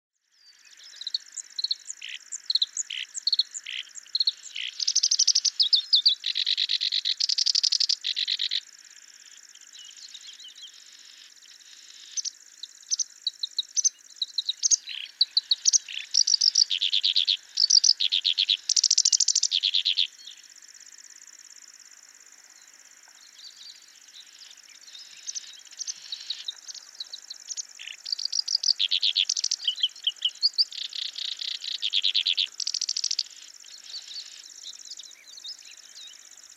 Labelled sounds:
Black-browed Reed Warbler (Acrocephalus bistrigiceps)
- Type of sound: song
- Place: Kiritappu area, Hokkaido, Japan
- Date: 2015-06-02 17:00